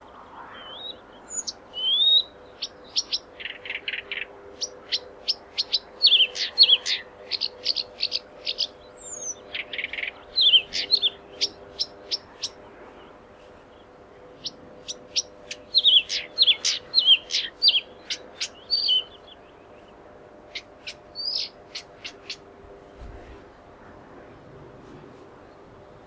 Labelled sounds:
Blyth's Reed Warbler (Acrocephalus dumetorum)
- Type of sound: song
- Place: Eemshaven, Eemsmond, Groningen, Netherlands
- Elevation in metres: 0
- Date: 2014-05-22 14:00
- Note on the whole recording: First record for the province of Groningen. Cut full of imitations of other species